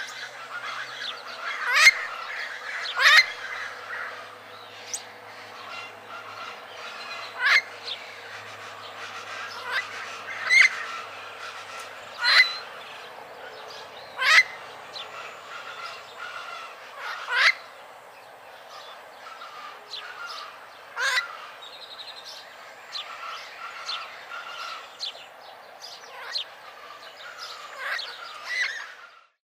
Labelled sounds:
Red-crowned Amazon (Amazona viridigenalis)
- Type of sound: call